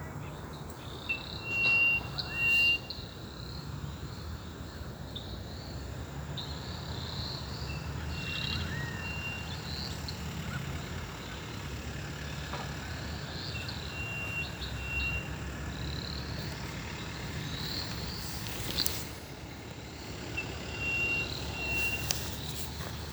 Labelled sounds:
Little Grassbird (Poodytes gramineus)